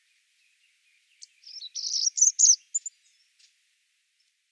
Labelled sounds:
Townsend's Warbler (Setophaga townsendi)
- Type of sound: song
- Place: Huachuca Canyon, Ft Huachuca, Arizona, United States
- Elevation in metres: 1700
- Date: 2015-03-24 08:00